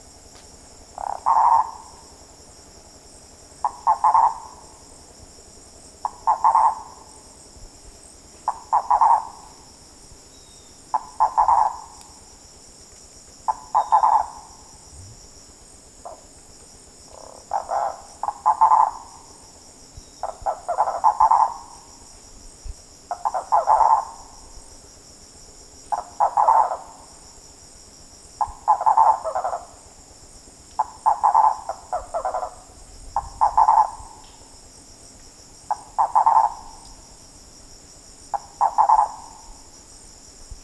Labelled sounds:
Togian Boobook (Ninox burhani)
- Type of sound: song
- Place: Togean, Togian Islands, Indonesia
- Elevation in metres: 20
- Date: 2014-01-30 18:41
- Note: Two birds in coconut plantation